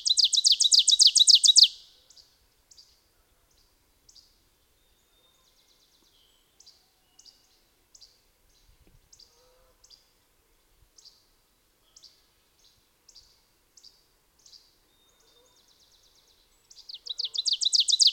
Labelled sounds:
Ovenbird (Seiurus aurocapilla)
- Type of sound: song